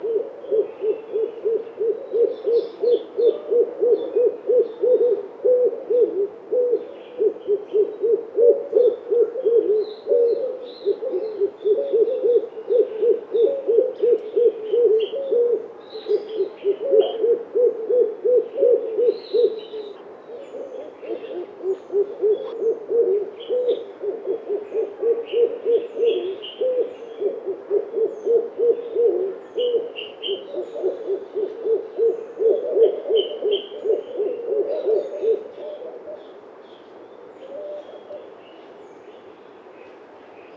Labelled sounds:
Speckled Pigeon (Columba guinea)
- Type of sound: song
- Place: Senegambia Hotel, Serrekunda, The Gambia, Gambia
- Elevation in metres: 0
- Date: 2021-11-21 17:13